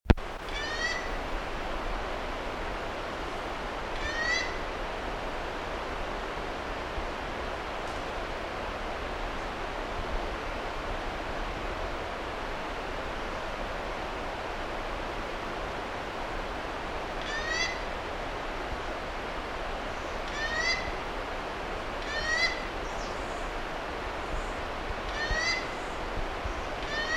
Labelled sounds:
Black-billed Mountain Toucan (Andigena nigrirostris)
- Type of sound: call
- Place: Parque Regional Ucumarí, Colombia
- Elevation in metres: 2840
- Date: 2001-07-17